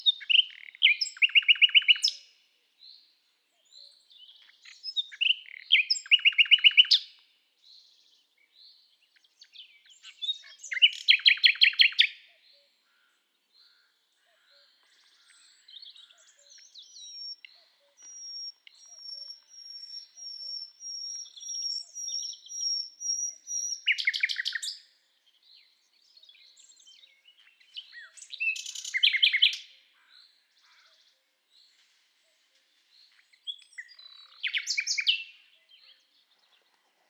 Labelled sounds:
Common Nightingale (Luscinia megarhynchos)
- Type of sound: song
- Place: Forêt Domaniale des Trois Pignons (near Arbonne-la-Forêt), Seine-et-Marne, Île-de-France, France
- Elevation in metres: 70
- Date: 2019-05-19 07:00